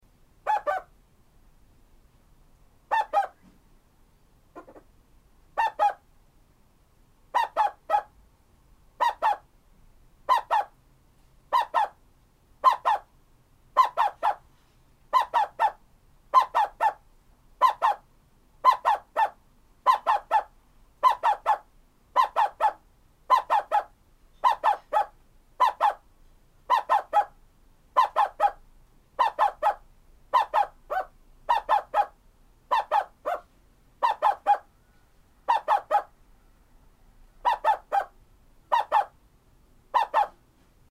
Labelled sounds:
Oriental Cuckoo (Cuculus optatus)
- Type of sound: song, male-like vocalization
- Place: Tashtypskiy Rayon, Respúblika Khakásiya, Russian Federation
- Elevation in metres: 850
- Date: 2020-02-21 11:30